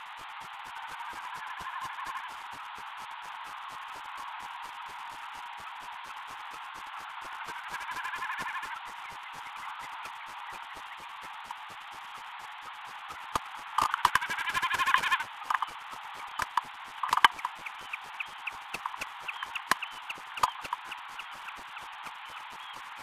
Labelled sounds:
Common Snipe (Gallinago gallinago)
- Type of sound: song